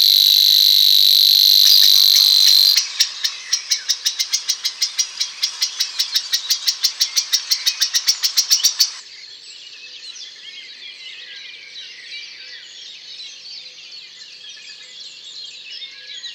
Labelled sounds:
Savi's Warbler (Locustella luscinioides)